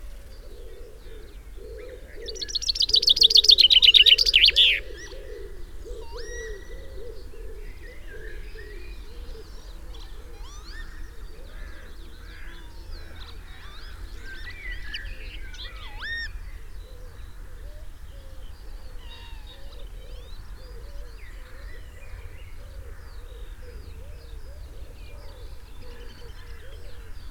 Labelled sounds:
Northern Lapwing (Vanellus vanellus)
- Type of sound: flight call, song
- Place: Ryedale District (near West Lutton), North Yorkshire, England, United Kingdom
- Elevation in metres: 110
- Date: 2011-04-14 15:39